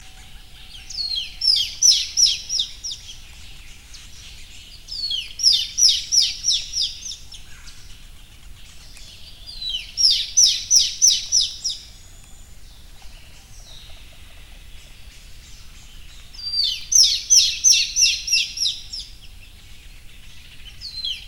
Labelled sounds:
Russet Antshrike (Thamnistes anabatinus)
- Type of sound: song
- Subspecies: anabatinus
- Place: Bonampak, Chiapas, Mexico
- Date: 2003-04-10 09:00
- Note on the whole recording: ID certainty 90%. (Archiv. tape 163 side B track 31 seq. A)